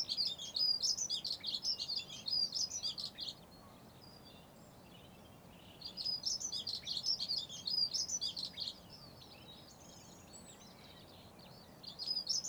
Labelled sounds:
Dunnock (Prunella modularis)
- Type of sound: song